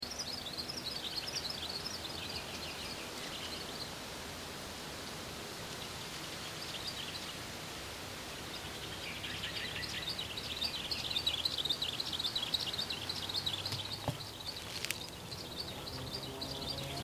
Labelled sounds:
Green-backed Gerygone (Gerygone chloronota)
- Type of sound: song
- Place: End of the Mangrove Boardwalk (near East Point), City of Darwin, Northern Territory, Australia
- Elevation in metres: 10
- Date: 2022-06-12 08:15
- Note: A bird singing from scattered trees near the car park